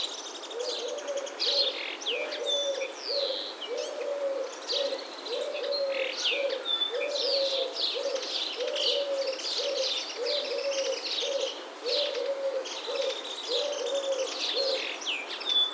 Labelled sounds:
Eurasian Collared Dove (Streptopelia decaocto)
- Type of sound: song
- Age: adult
- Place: Leszno, Leszno, wielkopolskie, Poland
- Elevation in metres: 100
- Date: 2020-05-13 12:58
- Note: Comments: Cut from XC558466. Recording modifications: high pass filter 300 Hz 48 dB, normalized -3 dB. ZOOM H1n. Modified using Audacity. Habitat: Backyard, urban environment. Weather and other conditions: Sunny, clear sky, a little windy